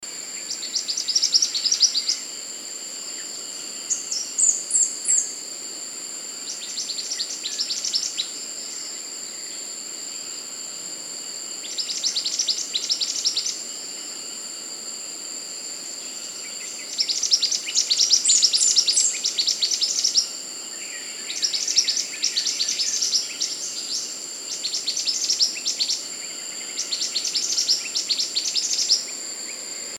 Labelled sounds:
Scarlet Minivet (Pericrocotus speciosus)
- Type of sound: flight call
- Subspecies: minythomelas
- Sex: male
- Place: Simeulue Timur, Kabupaten Simeulue, Aceh, Indonesia
- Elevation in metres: 20
- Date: 2019-09-02 07:57